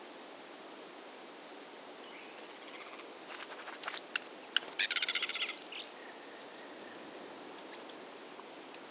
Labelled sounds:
Black Redstart (Phoenicurus ochruros)
- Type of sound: alarm call, call
- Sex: male
- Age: adult
- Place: Gemeinde Brand bei Bludenz (near Brand bei Bludenz), Bludenz, Vorarlberg, Austria
- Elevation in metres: 1600
- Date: 2021-04-23 11:00